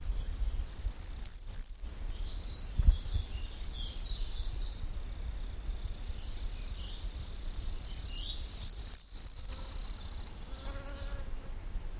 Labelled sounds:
Sulawesi Bush Warbler (Locustella castanea)
- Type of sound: song
- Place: Gunung Rorekautimbu, Central Sulawesi, Indonesia
- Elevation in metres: 2200
- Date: 2009-12-07